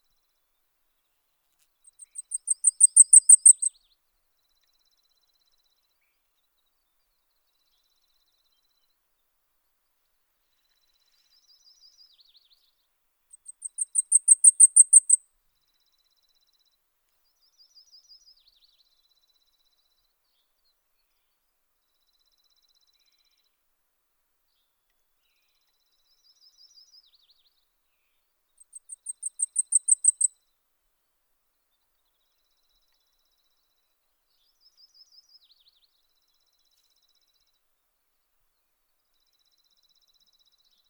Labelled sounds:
Blackpoll Warbler (Setophaga striata)
- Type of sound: song